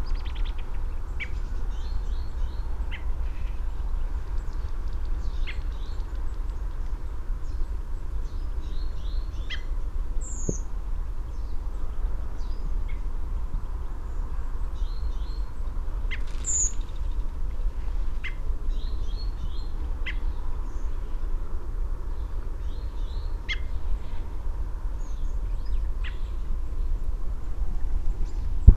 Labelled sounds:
Redwing (Turdus iliacus)